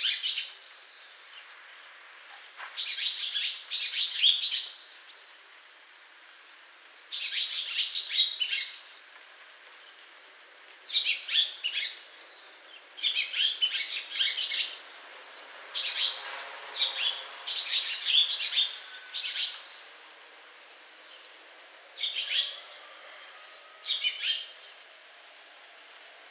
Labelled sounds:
Barn Swallow (Hirundo rustica)
- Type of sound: song